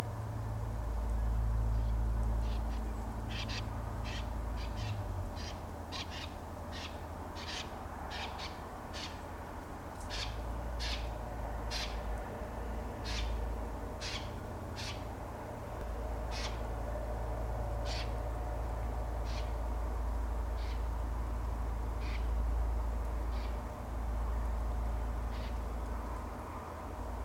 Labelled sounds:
Common Snipe (Gallinago gallinago)
- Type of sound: nocturnal flight call
- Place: Jarrow, County Durham, Great Britain, United Kingdom
- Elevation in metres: 30
- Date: 2021-01-07 00:47